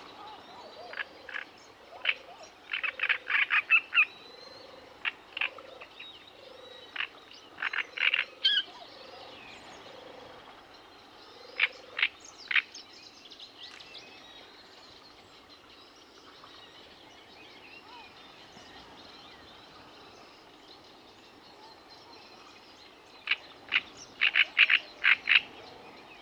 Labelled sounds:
Great Reed Warbler (Acrocephalus arundinaceus)
- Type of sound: song